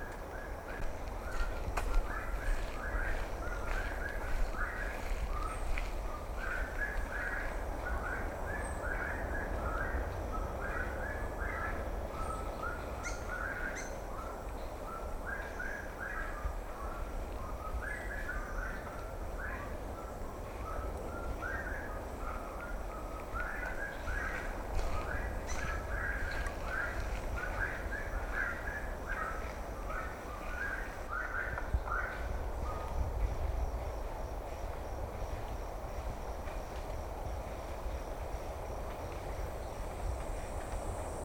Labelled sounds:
Slaty-breasted Wood Rail (Aramides saracura)
- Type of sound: song